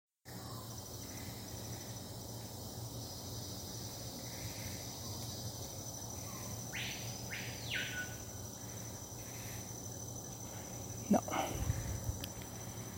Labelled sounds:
Screaming Piha (Lipaugus vociferans)
- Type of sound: call
- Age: adult, uncertain
- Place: Comunidad Omere, Aguarico, Orellana, Ecuador
- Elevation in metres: 240
- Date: 2022-04-28 09:30
- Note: This recording corresponds to the Omere community of the Waorani ethnic group. The vegetation corresponds to a mature terra firme forest with a flat topography, close to a minor river. The species was not seen at the time of the call